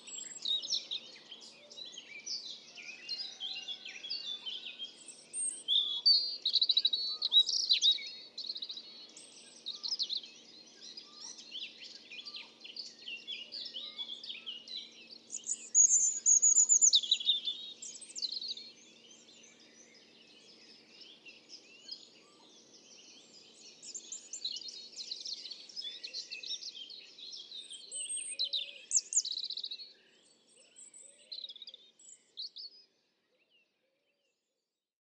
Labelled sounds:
European Robin (Erithacus rubecula)
- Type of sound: song